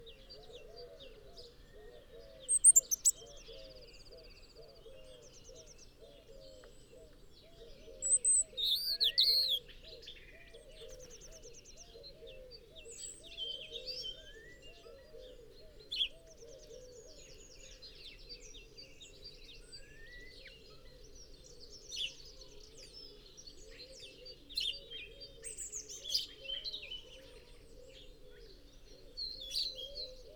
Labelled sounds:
European Robin (Erithacus rubecula)
- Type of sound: song
- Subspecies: melophilus
- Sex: male
- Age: adult
- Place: Ryedale District (near Helperthorpe), North Yorkshire, England, United Kingdom
- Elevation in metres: 80
- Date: 2021-02-21 07:10